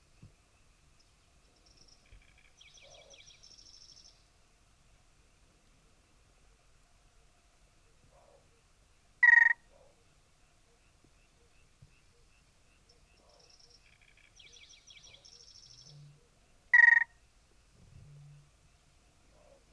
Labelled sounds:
Swinhoe's Rail (Coturnicops exquisitus)
- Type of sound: song